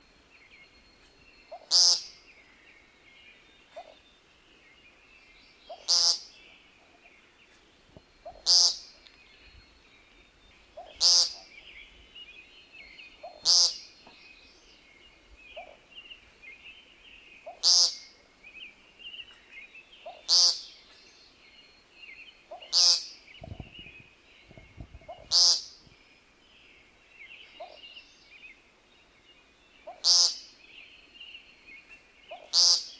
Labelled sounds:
American Woodcock (Scolopax minor)
- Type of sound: peent display
- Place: Whiteface Mountain, Adirondacks, New York, United States
- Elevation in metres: 1500
- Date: 2014-05-31 04:30